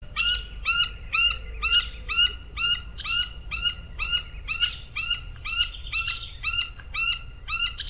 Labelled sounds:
Green-barred Woodpecker (Colaptes melanochloros)
- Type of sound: song
- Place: Botucatu, São Paulo, Brazil
- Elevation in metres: 850
- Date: 2018-06-26 08:30